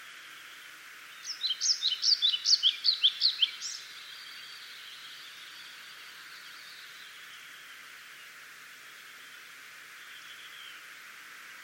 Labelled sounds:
Eurasian Woodcock (Scolopax rusticola)
- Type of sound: call, flight call
- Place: Straumsbukta SNI, Norway
- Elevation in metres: 10
- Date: 2013-06-02 18:00
- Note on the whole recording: H4n Telinga Stereo